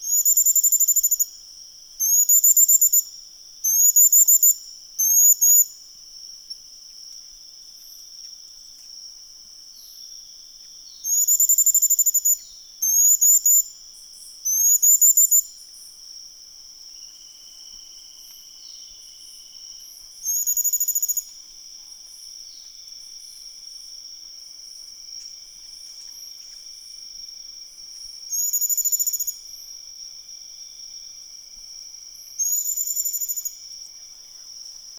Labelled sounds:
Moustached Puffbird (Malacoptila mystacalis)
- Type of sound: call